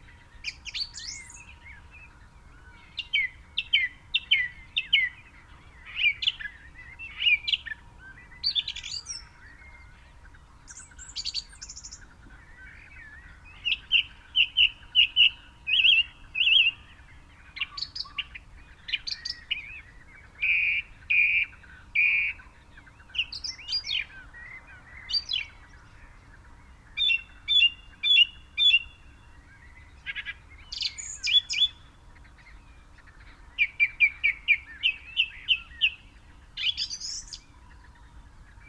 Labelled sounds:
Song Thrush (Turdus philomelos)
- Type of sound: song